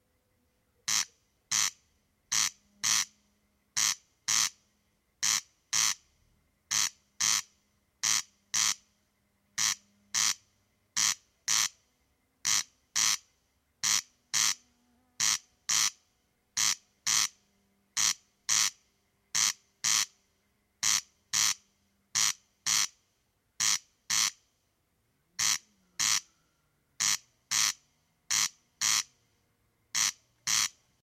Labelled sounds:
Corn Crake (Crex crex)
- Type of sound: song